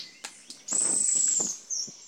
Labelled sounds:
Spotted Barbtail (Premnoplex brunnescens)
- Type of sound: song
- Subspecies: brunnescens
- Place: Milpe Garden, Ecuador
- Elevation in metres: 400
- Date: 2017-10-31 11:30